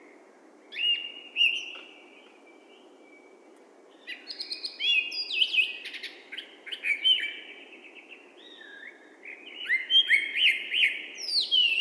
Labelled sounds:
Chinese Blackbird (Turdus mandarinus)
- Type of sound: dawn song